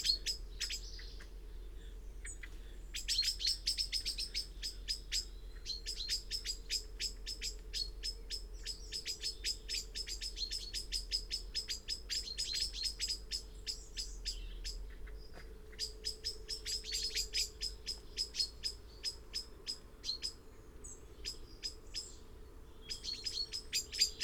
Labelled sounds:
Common Blackbird (Turdus merula)